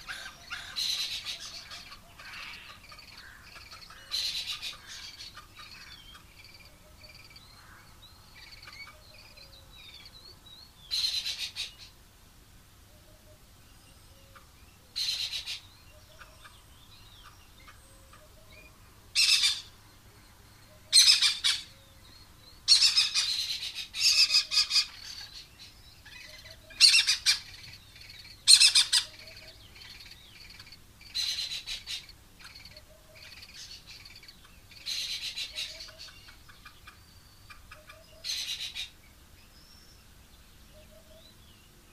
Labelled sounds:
Lesser Kestrel (Falco naumanni)